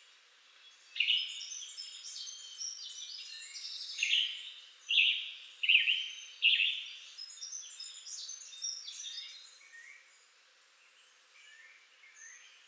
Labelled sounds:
Flame-colored Tanager (Piranga bidentata)
- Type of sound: song